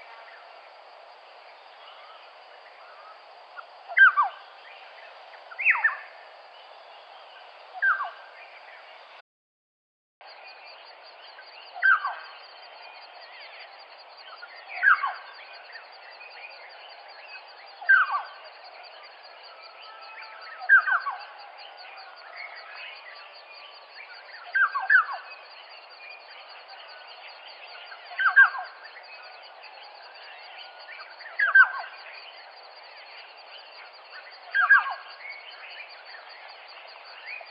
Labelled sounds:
Black-headed Oriole (Oriolus larvatus)
- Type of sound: song